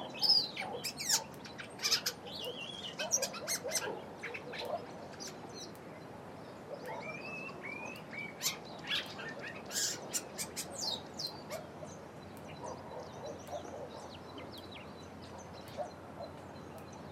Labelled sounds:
Icterine Warbler (Hippolais icterina)
- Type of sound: song